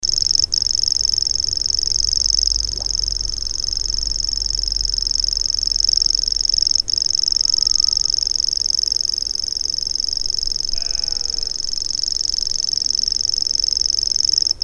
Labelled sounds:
Common Grasshopper Warbler (Locustella naevia)
- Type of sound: song
- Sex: male
- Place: Dervaig, Argyll and Bute, Scotland, United Kingdom
- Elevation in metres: 0
- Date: 2011-05-03 21:20
- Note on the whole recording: Grasshopper warbler singing ... in scrub